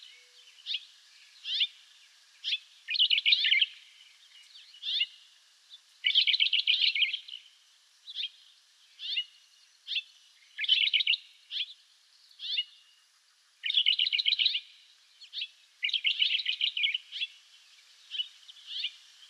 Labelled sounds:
Crissal Thrasher (Toxostoma crissale)
- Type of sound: call